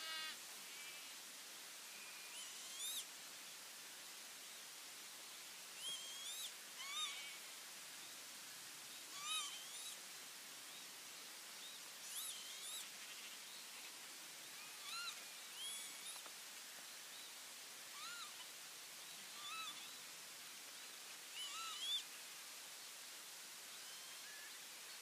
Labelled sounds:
Northern Lapwing (Vanellus vanellus)
- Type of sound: call